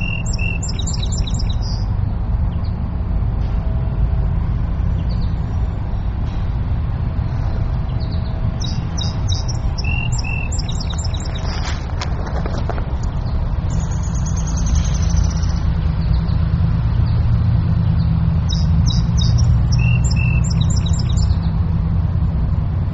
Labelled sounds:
Song Sparrow (Melospiza melodia)
- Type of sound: song